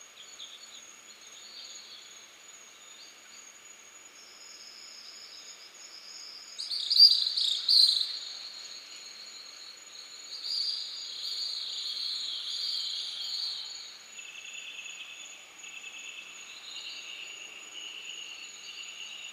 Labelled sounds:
Grey Kingbird (Tyrannus dominicensis)
- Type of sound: call